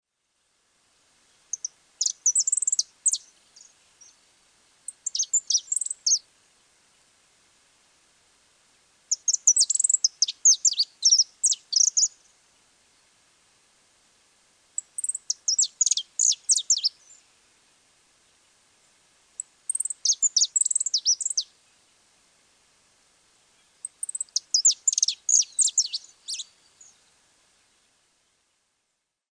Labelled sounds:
Saffron Finch (Sicalis flaveola)
- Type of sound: song
- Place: Estancia El Potrero (limite Norte), Gualeguaychu_Entre Rios, Argentina